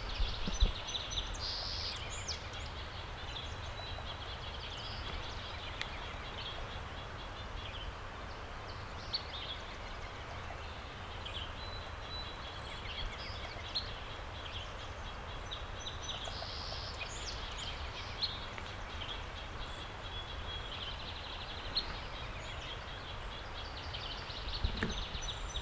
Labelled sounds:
Red-breasted Nuthatch (Sitta canadensis)
- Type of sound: call